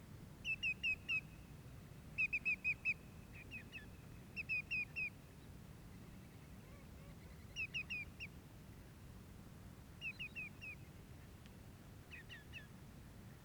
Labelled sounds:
Common Greenshank (Tringa nebularia)
- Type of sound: call
- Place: Gmina Rydzyna (near Dąbcze), leszczyński, Wielkopolskie, Poland
- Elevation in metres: 90
- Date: 2019-08-27 04:30
- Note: Nocturnal recording at small water reservoir (40 ha) close to small city. Zoom H1